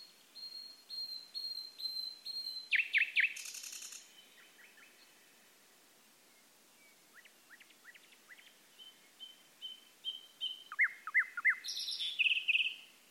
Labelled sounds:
Common Nightingale (Luscinia megarhynchos)
- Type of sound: song